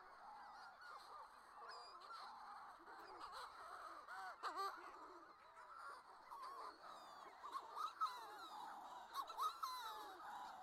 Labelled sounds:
Manx Shearwater (Puffinus puffinus)
- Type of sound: call